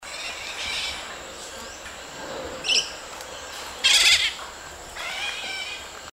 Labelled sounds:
White-crowned Parrot (Pionus senilis)
- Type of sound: call
- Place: La Tirimbina Lodge, Costa Rica
- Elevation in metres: 150
- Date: 2012-07-10